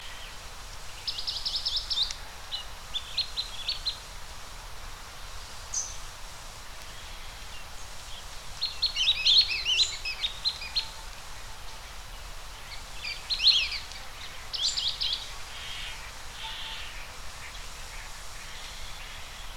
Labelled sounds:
Northern Tufted Flycatcher (Mitrephanes phaeocercus)
- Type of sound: call, song
- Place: Ocosingo road, Chiapas, Mexico
- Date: 2003-04-13 09:15
- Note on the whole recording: ID certainty 100%. (Archiv. tape 166 side B track 14 seq. B)